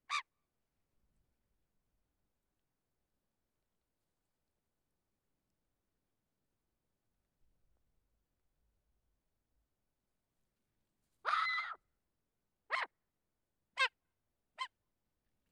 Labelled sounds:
Brown Skua (Stercorarius antarcticus)